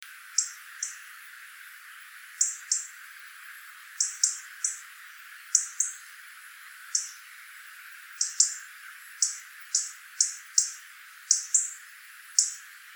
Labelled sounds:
European Robin (Erithacus rubecula)
- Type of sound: call
- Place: Augsburg, Siebentischwald, east of past Behringer Hof, Germany
- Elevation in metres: 500
- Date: 2017-08-14 20:30